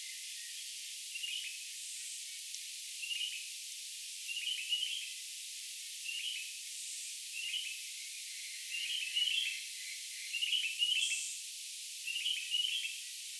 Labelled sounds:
Dapple-throat (Arcanator orostruthus)
- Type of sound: song